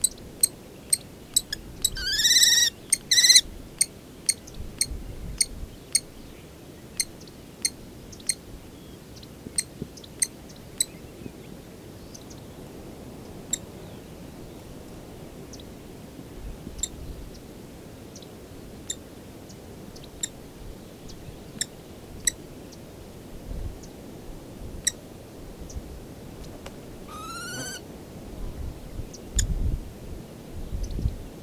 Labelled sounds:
Common Kestrel (Falco tinnunculus)